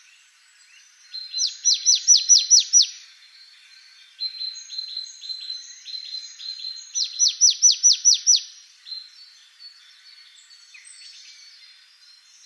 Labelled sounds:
Marsh Tit (Poecile palustris)